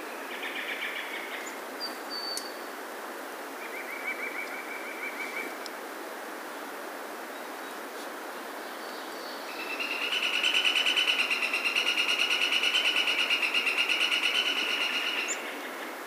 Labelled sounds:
Northern Flicker (Colaptes auratus)